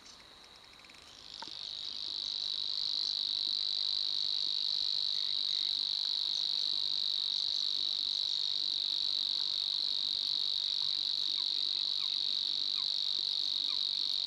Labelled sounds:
Savi's Warbler (Locustella luscinioides)
- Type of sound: song